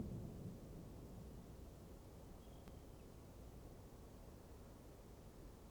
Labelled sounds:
Water Rail (Rallus aquaticus)
- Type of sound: nocturnal flight call
- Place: Diepenveen, Deventer, Overijssel, Netherlands
- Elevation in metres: 10
- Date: 2020-03-26 20:38